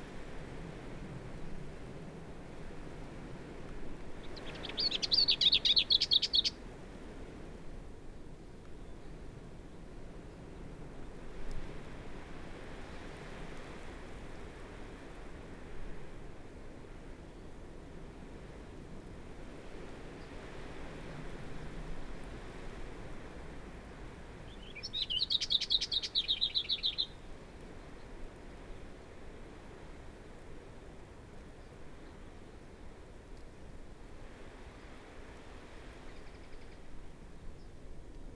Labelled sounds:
Lesser Whitethroat (Curruca curruca)
- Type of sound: song